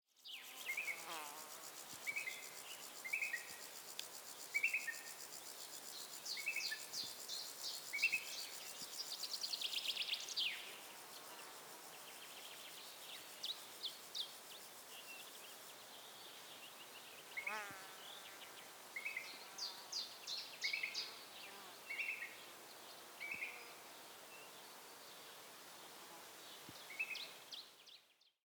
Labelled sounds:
Booted Eagle (Hieraaetus pennatus)
- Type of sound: call
- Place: Darkesh, Maneh Va Samalqan, North Khorasan Province, Iran
- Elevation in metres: 1500
- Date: 2022-04-29 10:55